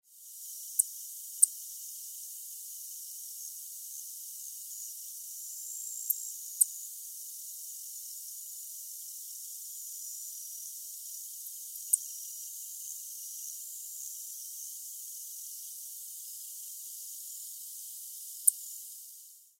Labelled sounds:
White-winged Nightjar (Eleothreptus candicans)
- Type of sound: song
- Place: Mbaracayú, Canindeyu, Paraguay
- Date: 2000-12-10